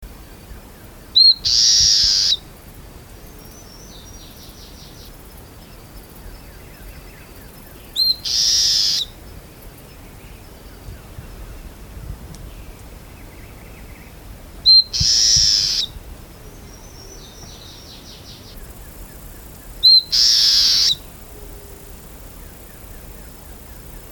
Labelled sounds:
Ochre-rumped Antbird (Drymophila ochropyga)
- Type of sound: song
- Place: Fazenda Colorado, Londrina - PR, Brazil
- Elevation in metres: 600
- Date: 2011-04-28 8:49
- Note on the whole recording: First record of this species in Fazenda Colorado, Londrina - PR